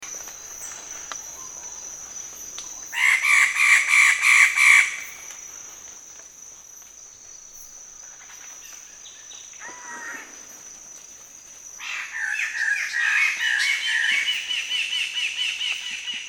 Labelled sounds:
Standardwing (Semioptera wallacii)
- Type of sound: song
- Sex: male
- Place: north of Weda Resort, Central Halmahera, North Maluku (approx location), Indonesia
- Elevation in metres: 120
- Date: 2017-08-15 05:39